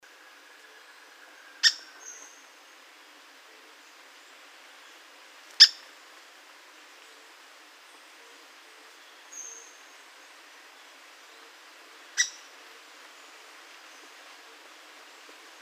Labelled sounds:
White-throated Spadebill (Platyrinchus mystaceus)
- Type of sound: call
- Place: Quebrada Mishquiyacu, Moyobamba, San Martin, Peru
- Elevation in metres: 1050
- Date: 2009-12-22 11:55